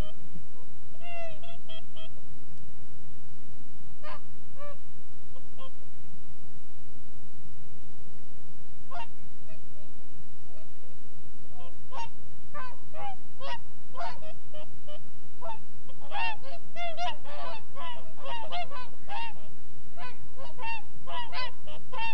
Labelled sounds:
Whooper Swan (Cygnus cygnus)
- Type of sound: nocturnal flight call